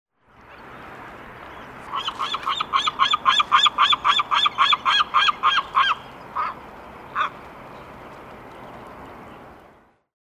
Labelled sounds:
Western Gull (Larus occidentalis)
- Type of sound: flight call
- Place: J Street Marina, Chula Vista, San Diego Co, California, United States
- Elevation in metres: 0
- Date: 2019-08-20 06:01